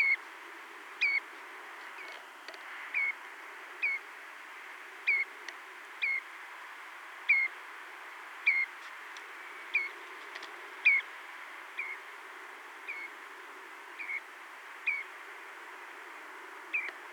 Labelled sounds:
Eurasian Dotterel (Charadrius morinellus)